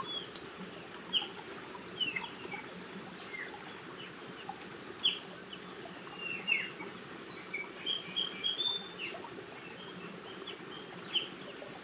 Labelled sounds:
Chopi Blackbird (Gnorimopsar chopi)
- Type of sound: song